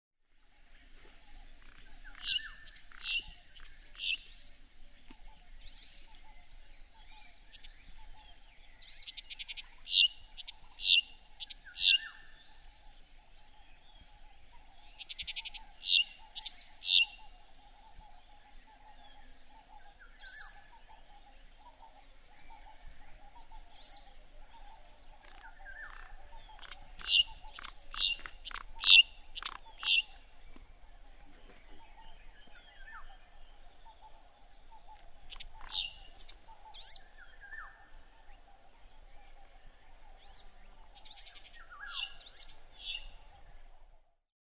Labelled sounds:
Senegal Batis (Batis senegalensis)